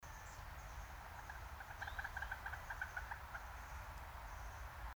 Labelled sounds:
Common Moorhen (Gallinula chloropus)
- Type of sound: call
- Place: Córdoba, Córdoba, Andalucía, Spain
- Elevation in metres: 90
- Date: 2018-01-01